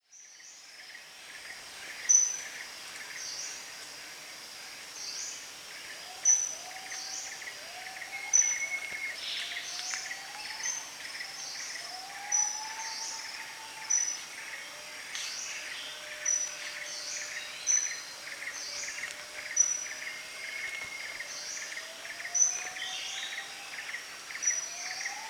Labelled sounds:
Pale-legged Leaf Warbler (Phylloscopus tenellipes)
- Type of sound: call
- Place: Khlong Suan, Khlong Saeng Wildlife Sanctuary, Suratthani Province, Thailand
- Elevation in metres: 110
- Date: 2016-01-12 08:50
- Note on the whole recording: A few human voices spliced out